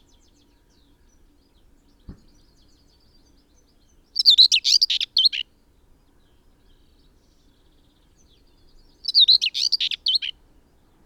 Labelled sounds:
Common Whitethroat (Curruca communis)